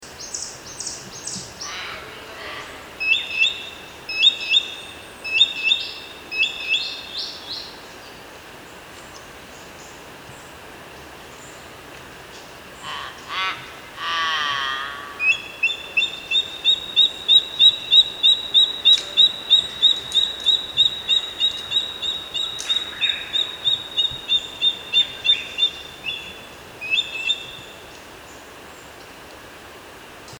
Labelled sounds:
Grey Goshawk (Accipiter novaehollandiae)
- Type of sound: call
- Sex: female, uncertain
- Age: adult
- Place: Caveside, Meander Valley Council, Tasmania, Australia
- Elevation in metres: 420
- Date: 2020-06-28 11:00
- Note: Bird seen later as it was chased by ravens. Same bird as XC572085